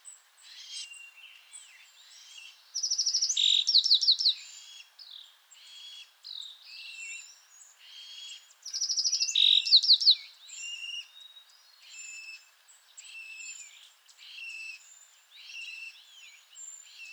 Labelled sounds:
Hepatic Tanager (Piranga hepatica)
- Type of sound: begging call